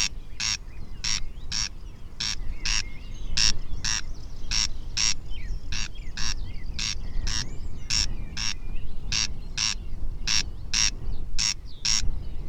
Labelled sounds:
Corn Crake (Crex crex)
- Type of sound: song